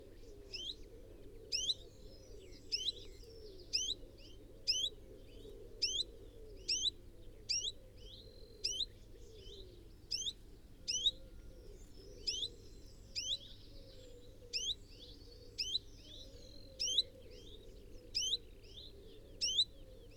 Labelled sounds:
Common Chiffchaff (Phylloscopus collybita)
- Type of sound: call
- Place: Ryedale District (near Helperthorpe), North Yorkshire, England, United Kingdom
- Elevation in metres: 80
- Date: 2016-07-17 05:26
- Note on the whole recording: Chiffchaff call ... not filtered ... parabolic ... recorded close to nest ... both birds present